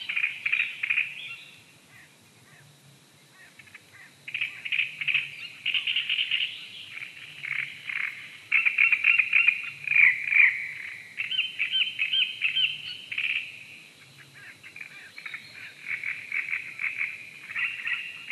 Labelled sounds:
Great Reed Warbler (Acrocephalus arundinaceus)
- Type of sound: song